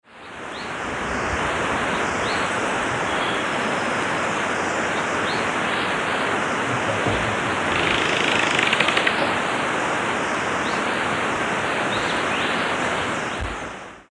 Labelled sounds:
Sickle-winged Guan (Chamaepetes goudotii)
- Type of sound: rattle in flight
- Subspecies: tschudii
- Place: Napo: 'Cabañas San Isidro', 1-2 km SW Cosanga, Ecuador
- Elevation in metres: 2100
- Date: 1997-03-11 6:15